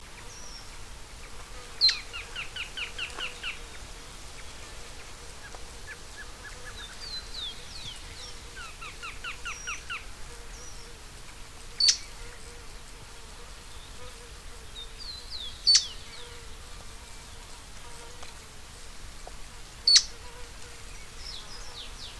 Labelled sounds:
Black-bellied Antwren (Formicivora melanogaster)